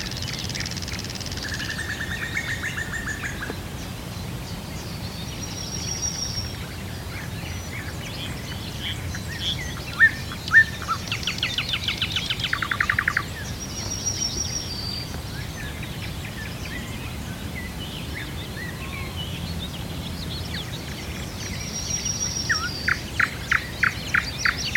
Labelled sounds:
Thrush Nightingale (Luscinia luscinia)
- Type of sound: song